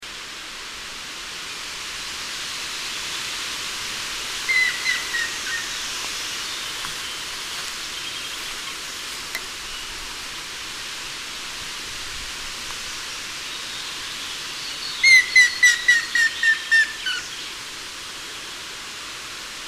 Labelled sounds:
Grey-headed Woodpecker (Picus canus)
- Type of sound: song
- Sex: male
- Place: Biebrza, Bagno Ławki (Ławki Swamp), Lower Biebrza Basin, Grobla Honczarowska, Poland
- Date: 2012-05-06 07:10